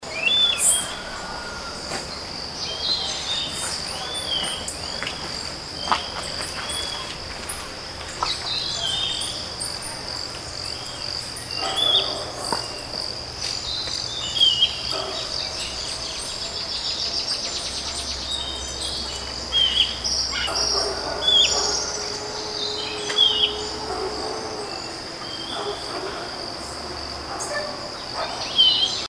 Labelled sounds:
Mistletoe Tyrannulet (Zimmerius parvus)
- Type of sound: call
- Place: Estación Biológica Las Cruces, San Vito de Coto Brus, Puntarenas, Costa Rica
- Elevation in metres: 1200
- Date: 2012-07-05
- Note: Two birds in open woody habitat near the main dining hall